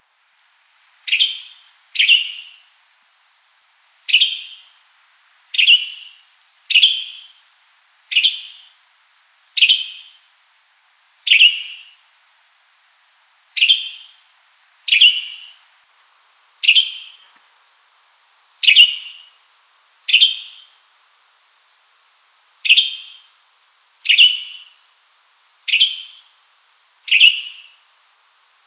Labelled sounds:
Western Tanager (Piranga ludoviciana)
- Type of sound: call
- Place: Little Pend Oreille NWR, Stevens County, Washington, United States
- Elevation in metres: 1100
- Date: 2021-05-17 17:55